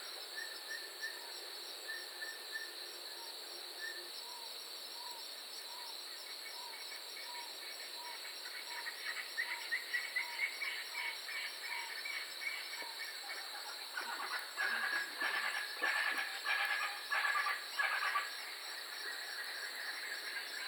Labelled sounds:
Hildebrandt's Spurfowl (Pternistis hildebrandti)